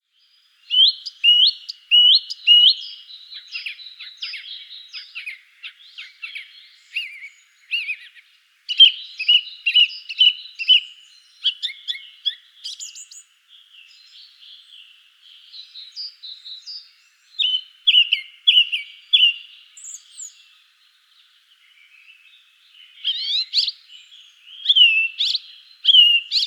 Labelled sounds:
Song Thrush (Turdus philomelos)
- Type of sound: song
- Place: Riesewohld, Dithmarschen, Schleswig-Holstein, Germany
- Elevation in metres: 23
- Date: 2011-03-22
- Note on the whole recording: Parts from XC74083 with imitations : 0:03 and 1:15 Coloeus monedula, 0:07, 0:43 and 1:01 Buteo buteo or Garrulus glandarius, 0:37 and 0:58 unkown, 0:47 Motacilla alba?, 0:52 Turdus merula, 1:09 Carduelis cannabina?